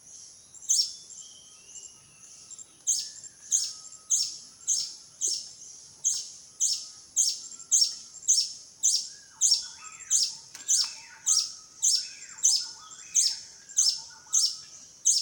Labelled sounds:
Long-billed Hermit (Phaethornis longirostris)
- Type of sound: song